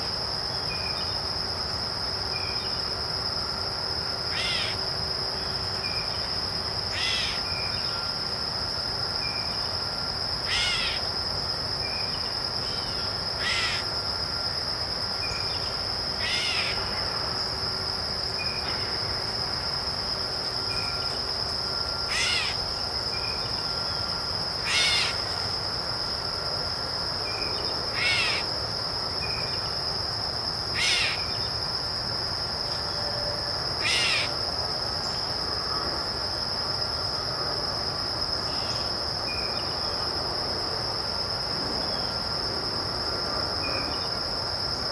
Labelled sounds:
Blue Jay (Cyanocitta cristata)
- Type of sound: call
- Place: Ernest Oros Nature Preserve, Avenel, New Jersey, United States
- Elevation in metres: 0
- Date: 2019-09-18 07:30
- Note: Pumphandle call